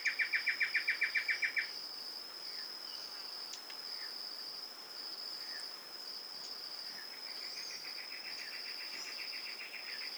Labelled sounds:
Black-hooded Antwren (Formicivora erythronotos)
- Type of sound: song